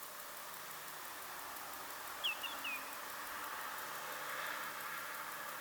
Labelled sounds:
Common Greenshank (Tringa nebularia)
- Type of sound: flight call, nocturnal flight call
- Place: Bielefeld, Sieben Hügel (near Bielefeld), Detmold, Nordrhein-Westfalen, Germany
- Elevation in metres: 140
- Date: 2020-09-17 04:46
- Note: Audiomoth v1.1.0 Amplification +5db